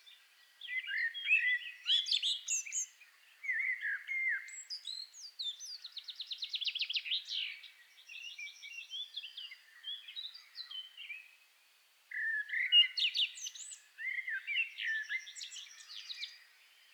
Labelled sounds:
Common Blackbird (Turdus merula)
- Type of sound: song